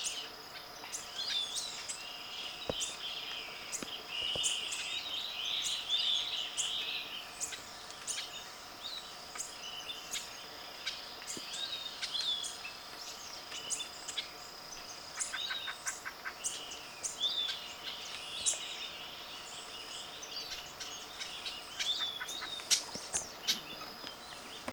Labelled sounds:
Scarlet-rumped Tanager (Ramphocelus passerinii)